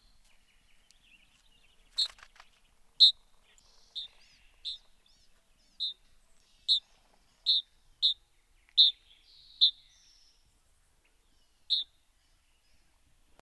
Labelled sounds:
Canyon Wren (Catherpes mexicanus)
- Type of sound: call